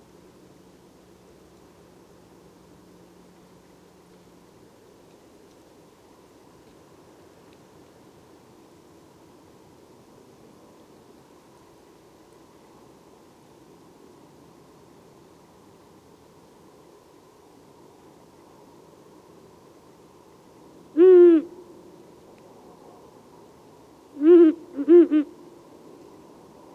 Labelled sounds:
Ural Owl (Strix uralensis)
- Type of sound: song